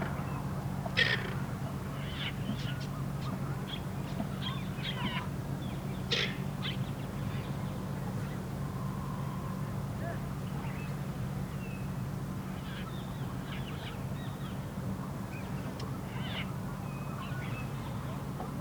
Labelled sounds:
Clapperton's Spurfowl (Pternistis clappertoni)